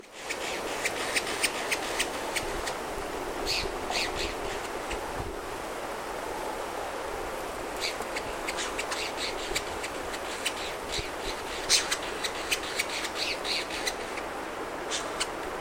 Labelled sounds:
Babbling Starling (Neocichla gutturalis)
- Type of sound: call
- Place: Manyoni, Singida, Tanzania
- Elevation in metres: 1400
- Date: 2014-07-28 12:17
- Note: A group of inquisitive birds (aware of my presence and curious). Recording edited because of strong Wind and presence of a nearby bush-fire